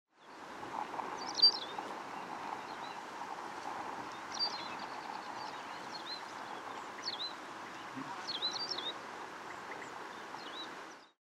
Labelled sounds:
Berthelot's Pipit (Anthus berthelotii)
- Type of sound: song
- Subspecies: berthelotii
- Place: Paul do Serra, Madeira, Portugal
- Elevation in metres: 1400
- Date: 2017-06-03 12:00